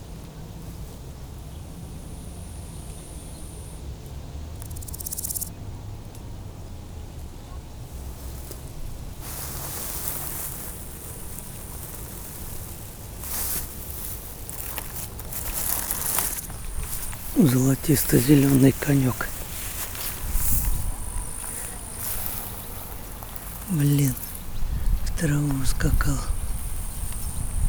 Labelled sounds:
Chrysochraon dispar
- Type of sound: calling song